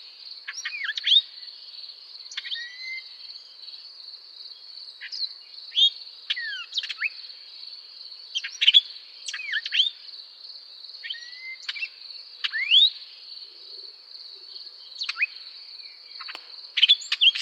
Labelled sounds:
Hooded Oriole (Icterus cucullatus)
- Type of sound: dawn song